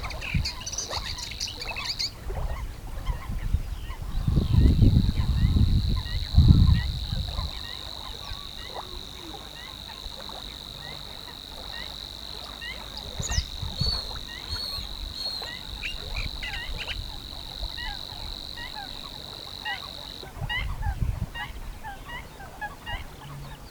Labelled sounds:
Moustached Warbler (Acrocephalus melanopogon)
- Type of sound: song